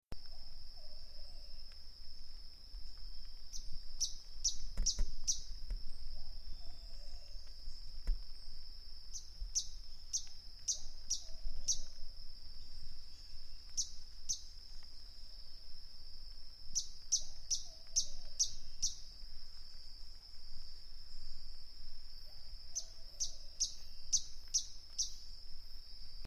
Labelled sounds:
Brown Violetear (Colibri delphinae)
- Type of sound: call
- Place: Wildsumaco, 5km NW Guagua Sumaco, Napo, Ecuador
- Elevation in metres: 1400
- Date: 2009-10-31 16:29
- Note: natural vocalization, perched 30m away from feeders